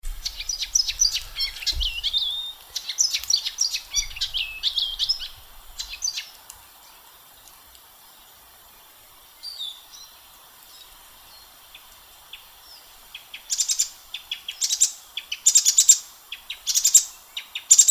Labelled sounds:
Icterine Warbler (Hippolais icterina)
- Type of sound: song
- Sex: male
- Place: Station Lunda, Uppsala län, Sweden
- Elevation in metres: 20
- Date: 2023-05-25 13:00
- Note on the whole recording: Sylvia Atricapilla Warning in background